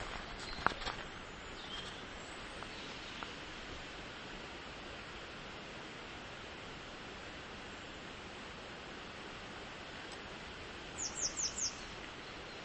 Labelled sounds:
Grey Wagtail (Motacilla cinerea)
- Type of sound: song
- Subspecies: cinerea
- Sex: male
- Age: adult
- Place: Przystanek autobusowy (near Rzyki), Powiat wadowicki, Małopolskie, Poland
- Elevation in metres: 550
- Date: 2021-06-03 11:00
- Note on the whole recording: singing from a branch above the stream in mountainous forest